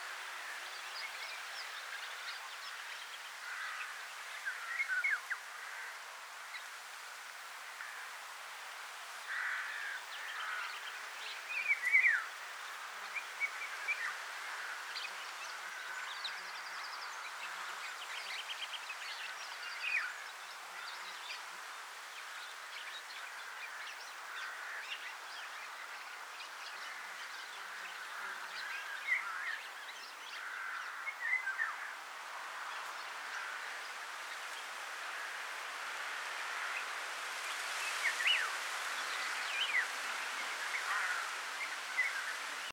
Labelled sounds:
Eurasian Golden Oriole (Oriolus oriolus)
- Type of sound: song